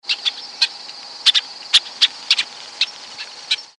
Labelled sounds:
Saffron-cowled Blackbird (Xanthopsar flavus)
- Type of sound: call
- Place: Santo Tome, Corrientes, Argentina
- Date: 1999-06-26